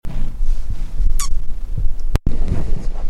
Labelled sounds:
Buff-winged Starfrontlet (Coeligena lutetiae)
- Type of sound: call
- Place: Yanacocha reserve, Pichincha, Ecuador
- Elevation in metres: 3400
- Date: 2007-12-29 9:45